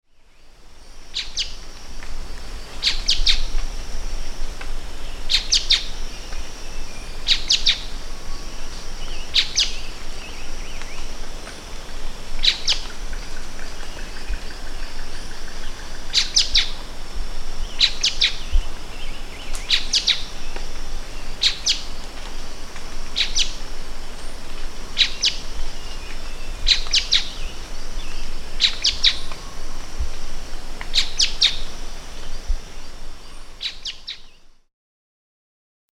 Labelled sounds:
Black Bulbul (Hypsipetes leucocephalus)
- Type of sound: song
- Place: Tam Dao, Vietnam
- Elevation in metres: 800